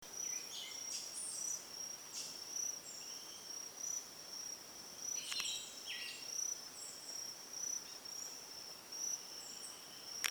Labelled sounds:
Yellow-legged Thrush (Turdus flavipes)
- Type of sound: song
- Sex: male
- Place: Araponga, Minas Gerais, Brazil
- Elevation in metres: 1500
- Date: 2013-12-01 07:00